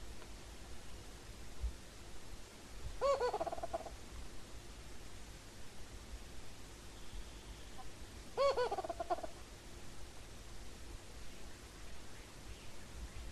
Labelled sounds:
Jocotoco Antpitta (Grallaria ridgelyi)